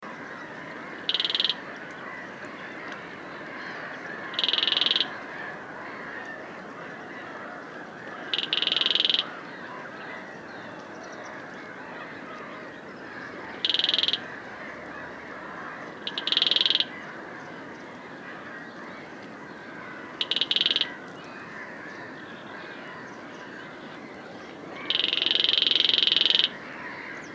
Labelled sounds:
Baillon's Crake (Zapornia pusilla)
- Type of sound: song
- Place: Lille vildmose, Denmark
- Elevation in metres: 0
- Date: 2014-06-17 02:00